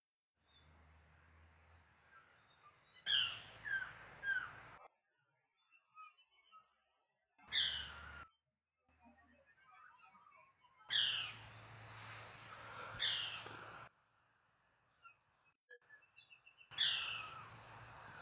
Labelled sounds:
Collared Trogon (Trogon collaris)
- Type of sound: call, song
- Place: Estación Biológica UCA., Nicaragua
- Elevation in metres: 1200
- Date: 2017-11-17 08:00